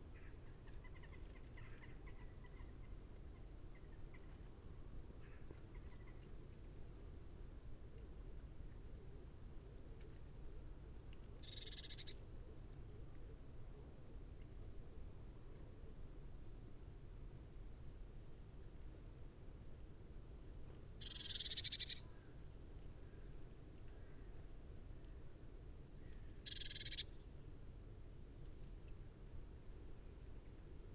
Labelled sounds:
Eurasian Blue Tit (Cyanistes caeruleus)
- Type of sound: call